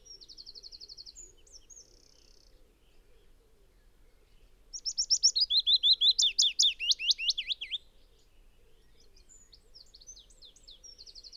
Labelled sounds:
Willow Warbler (Phylloscopus trochilus)
- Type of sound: song